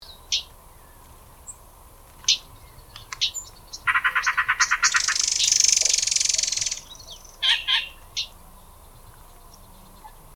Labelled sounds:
Common Yellowthroat (Geothlypis trichas)
- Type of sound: call, rattle
- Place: Martinez Lake, Yuma County, Arizona, United States
- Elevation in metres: 60
- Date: 2021-05-03 07:30